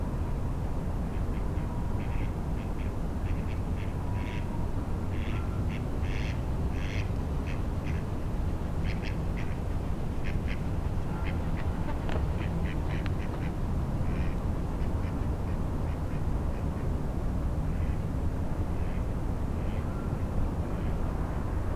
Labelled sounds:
Mallard (Anas platyrhynchos)
- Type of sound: nocturnal flight call
- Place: Fléron, Liège, Wallonie, Belgium
- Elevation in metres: 200
- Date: 2024-03-20 23:11